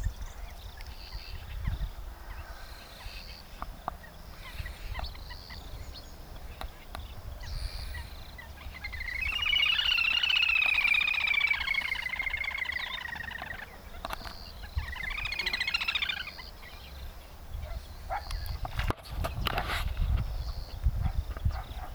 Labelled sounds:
Little Grebe (Tachybaptus ruficollis)
- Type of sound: call